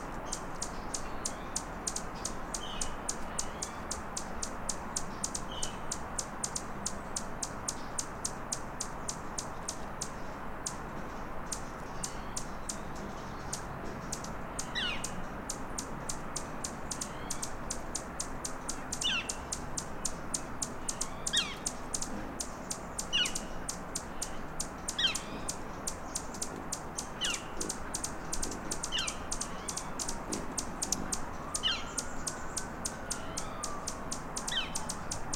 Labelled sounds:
Anna's Hummingbird (Calypte anna)
- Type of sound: call